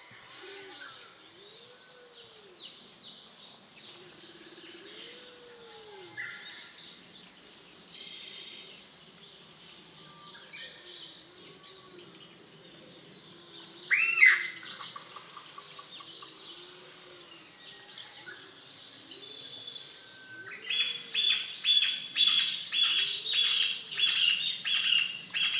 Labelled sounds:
Chinese Bamboo Partridge (Bambusicola thoracicus)